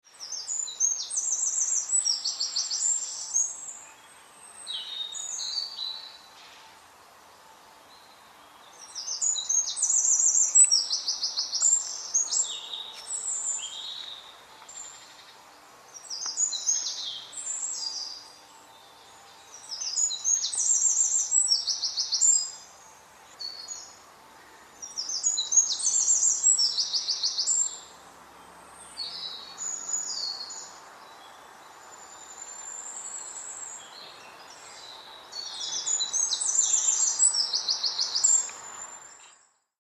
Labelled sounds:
Eurasian Wren (Troglodytes troglodytes)
- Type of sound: song
- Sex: male
- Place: Parque do Bom Jesus (near Braga), Braga, Braga, Portugal
- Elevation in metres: 400
- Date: 2020-05-25 9:41